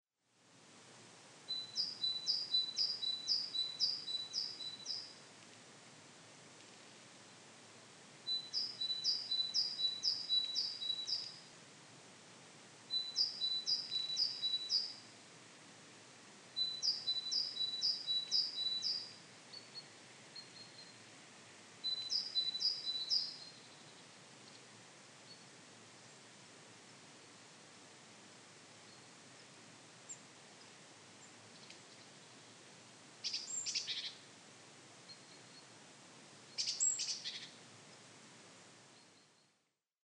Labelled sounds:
Great Tit (Parus major)
- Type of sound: call, song
- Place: Rötmyran, Östervåla area, Uppland, Sweden
- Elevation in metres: 80
- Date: 2014-03-11 06:50
- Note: Couple of song bouts followed by calls